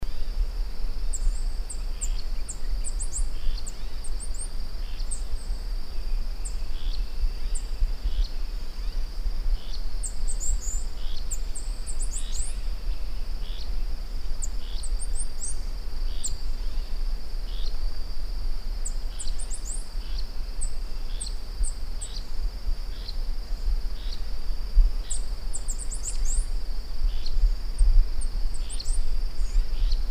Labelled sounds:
Brown Tanager (Orchesticus abeillei)
- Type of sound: call
- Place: Parque Estadual Intervales, SP, Brazil
- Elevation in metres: 850
- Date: 2008-04-08 17:50
- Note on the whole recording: calls from a group of 7 birds in the crown of a Eucalyptus